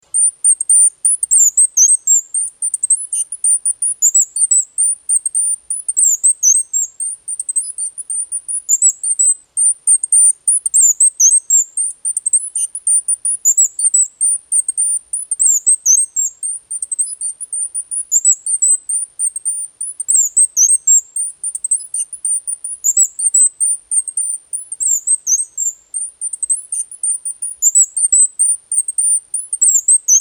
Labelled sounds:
Olive Finch (Arremon castaneiceps)
- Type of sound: song
- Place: La Guatemala, along the Rio Zuñag, Tungurahua, Ecuador
- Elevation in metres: 1250
- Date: 2010-08-05 12:30